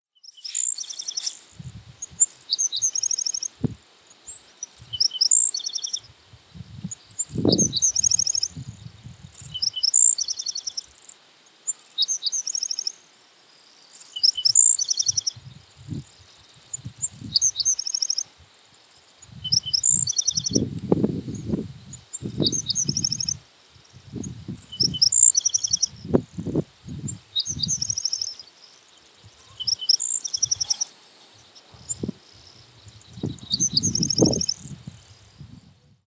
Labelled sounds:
Black-throated Sparrow (Amphispiza bilineata)
- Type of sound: song
- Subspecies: deserticola
- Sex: male
- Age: adult
- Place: Atlatl Rock, Valley of Fire State Park, Overton, Nevada, United States
- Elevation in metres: 750
- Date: 2024-04-02 08:39
- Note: Natural vocalizations of single Black-throated Sparrow in dry mesquite desert habitat. Recording edited with Audacity: high-pass filter and volume amplification